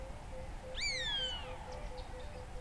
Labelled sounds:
Lizard Buzzard (Kaupifalco monogrammicus)
- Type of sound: call
- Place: Manyoni, Singida, Tanzania
- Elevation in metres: 1400
- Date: 2014-07-28 07:35